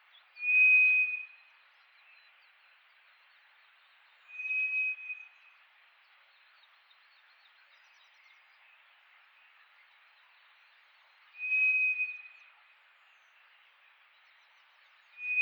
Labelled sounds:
White's Thrush (Zoothera aurea)
- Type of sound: song